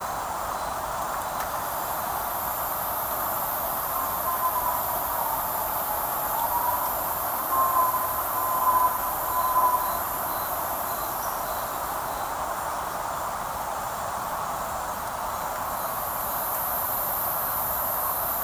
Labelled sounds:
Black Tinamou (Tinamus osgoodi)
- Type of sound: song
- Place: Mirador de las Tangaras, PNN Churumbelos Auka-Wasi, Colombia
- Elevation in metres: 850
- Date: 2017-02-12 08:30
- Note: Bosque tropical húmedo de piedemonte. Bastante común en esta época del año, caminando por el suelo en zonas con helechos bajos y arbustos